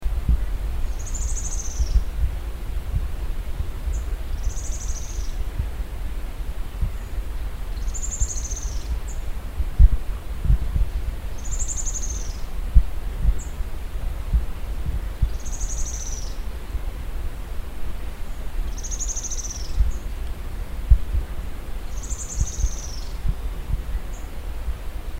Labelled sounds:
Olive Spinetail (Cranioleuca obsoleta)
- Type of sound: song
- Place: Monte Alegre, Telêmaco Borba, Paraná, Brazil
- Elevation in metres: 850
- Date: 2011-07-23 06:30
- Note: FNJV 29592 - Casa da Floresta